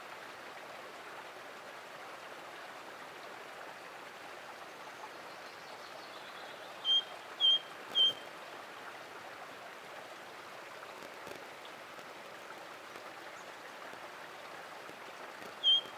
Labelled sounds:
Ring Ouzel (Turdus torquatus)
- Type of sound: song